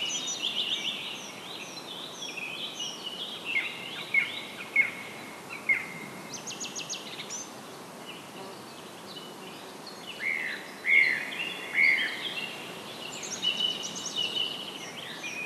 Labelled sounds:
Song Thrush (Turdus philomelos)
- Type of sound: song